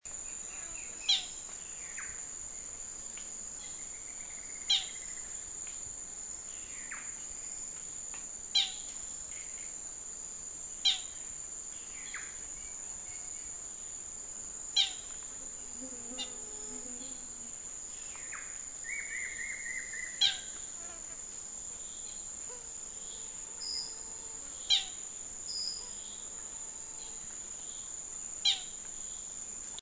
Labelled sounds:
Kinglet Manakin (Machaeropterus regulus)
- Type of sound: call
- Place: Michelin forest reserve, Ituberá, BA, Brazil
- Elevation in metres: 100
- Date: 2010-03-02